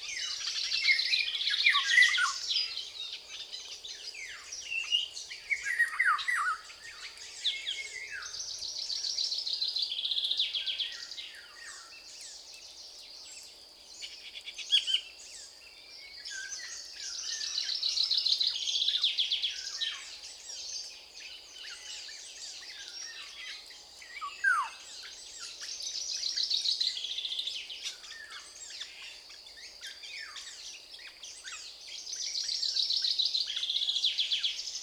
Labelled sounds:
Eurasian Golden Oriole (Oriolus oriolus)